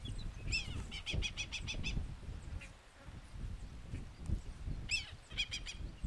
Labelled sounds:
Yellow-billed Kite (Milvus aegyptius)
- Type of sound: call
- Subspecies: parasitus
- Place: Cosrou, Dabou, Lagunes, Ivory Coast
- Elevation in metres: 80
- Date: 2016-02-21 10:00
- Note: Sounds like an unusual call for a kite